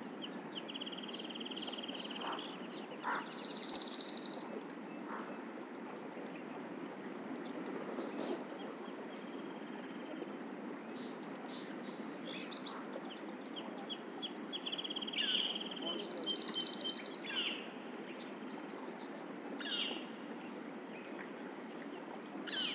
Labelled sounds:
Northern Parula (Setophaga americana)
- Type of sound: song